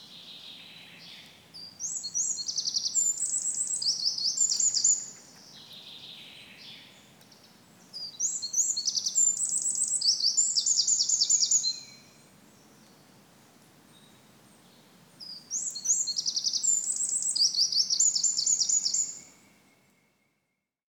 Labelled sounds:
Eurasian Wren (Troglodytes troglodytes)
- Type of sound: song